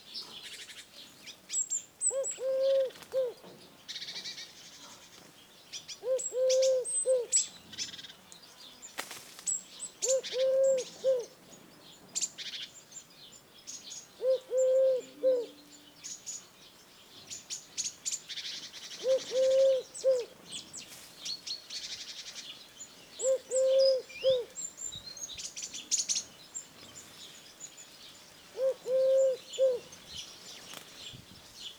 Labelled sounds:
Eurasian Collared Dove (Streptopelia decaocto)